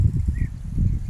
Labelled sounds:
European Bee-eater (Merops apiaster)
- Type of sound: call
- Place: Gmina Wąsosz (near Wąsosz), górowski, Województwo dolnośląskie, Poland
- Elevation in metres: 90
- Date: 2019-08-01 12:30
- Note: Comments: The exact location of the recording is not correct - the habitat was likely used for breeding. The area/county "gmina" in Polish is the most precise information about the location. Recording modifications: Normalized (DC offset, peak amplitude to -2.0 dB). Modified using Audacity. Recorded with Huawei P30 Lite. Habitat (inc. vegetation and level): Fields; birds flying above a field on which some agricultural work with tractors was done. Behaviour: Bird flying by. Sex (with ID cues): N/A. Weather and other conditions: Sunny noon. Comments on other birds: N/A